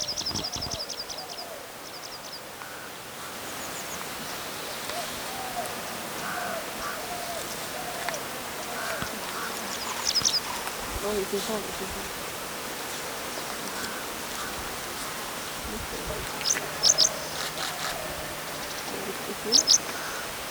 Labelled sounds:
Paddyfield Pipit (Anthus rufulus)
- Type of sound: call
- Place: Pedro Scout Camp Road, Sri Lanka
- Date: 2022-02-25 15:01